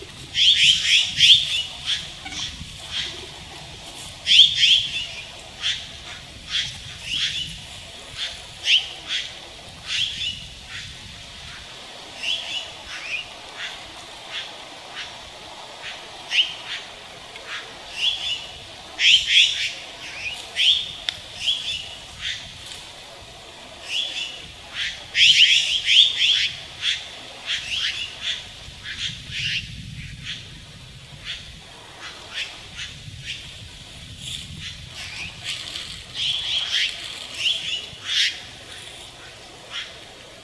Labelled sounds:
Transvolcanic Jay (Aphelocoma ultramarina)
- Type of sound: call